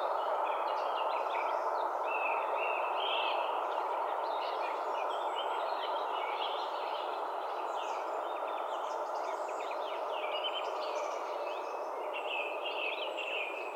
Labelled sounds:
Song Thrush (Turdus philomelos)
- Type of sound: song